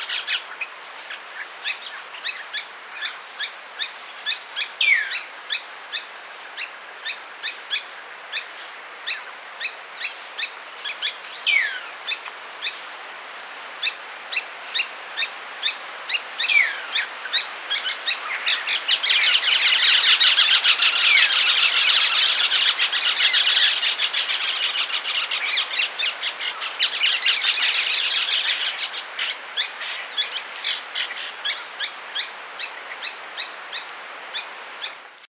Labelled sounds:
Rusty-backed Spinetail (Cranioleuca vulpina)